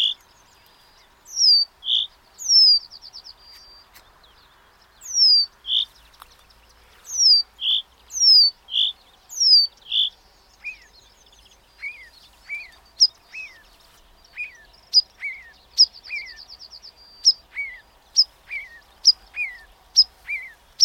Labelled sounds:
Blyth's Reed Warbler (Acrocephalus dumetorum)
- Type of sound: song